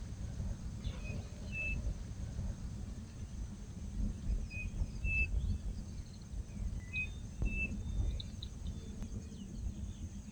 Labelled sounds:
Striped Cuckoo (Tapera naevia)
- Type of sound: song
- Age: adult
- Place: Diamante, Entre Ríos, Argentina
- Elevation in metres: 10
- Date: 2018-10-14 18:00